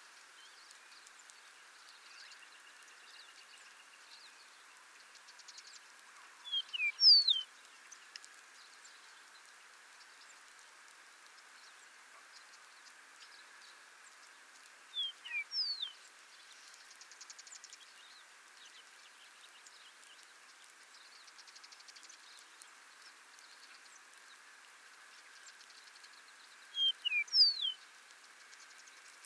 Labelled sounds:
Eastern Meadowlark (Sturnella magna)
- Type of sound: song